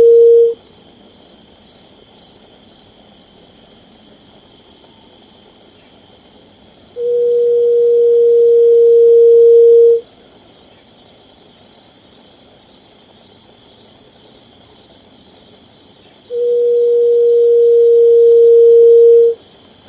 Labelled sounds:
Buff-spotted Flufftail (Sarothrura elegans)
- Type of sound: call